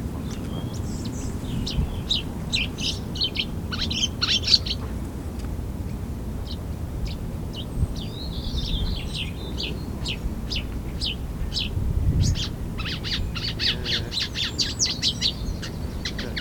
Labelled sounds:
Marsh Warbler (Acrocephalus palustris)
- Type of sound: song